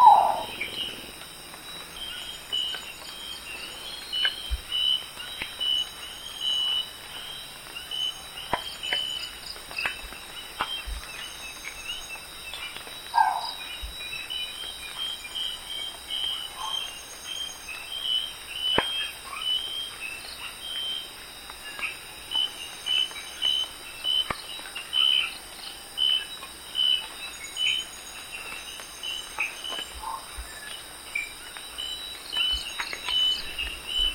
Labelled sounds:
Philippine Frogmouth (Batrachostomus septimus)
- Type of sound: call
- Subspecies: septimus
- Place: PICOP, Bislig, Mindanao, Philippines
- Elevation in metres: 160
- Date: 2015-01-24 05:00